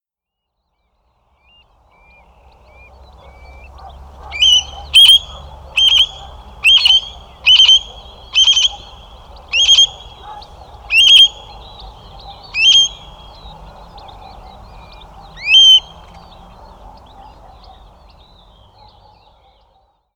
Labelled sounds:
Eurasian Stone-curlew (Burhinus oedicnemus)
- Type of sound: alarm call
- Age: adult
- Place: Rossano, Province of Cosenza, Calabria, Italy
- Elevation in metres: 10
- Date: 2022-05-19 19:21